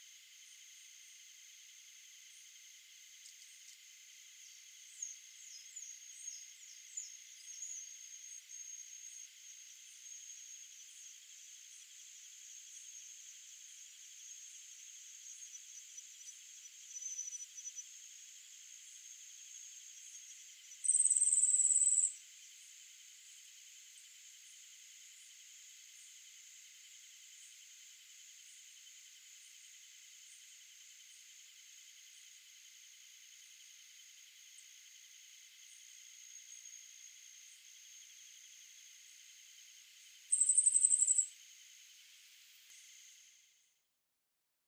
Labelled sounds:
Yellow-faced Grassquit (Tiaris olivaceus)
- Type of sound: song